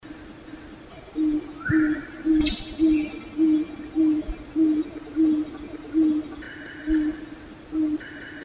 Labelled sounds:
Tongan Ground Dove (Pampusana stairi)
- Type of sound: song
- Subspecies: vitiensis
- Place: Vunisea-Namara Rd., Kadavu, Fiji
- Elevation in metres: 200
- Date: 2015-08-14 09:00